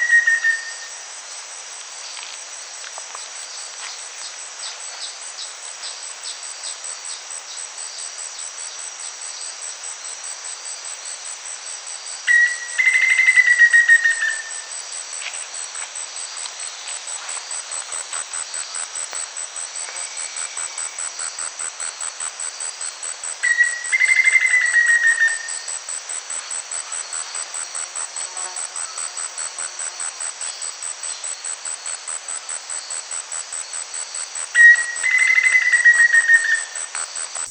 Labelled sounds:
Black-faced Antthrush (Formicarius analis)
- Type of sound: song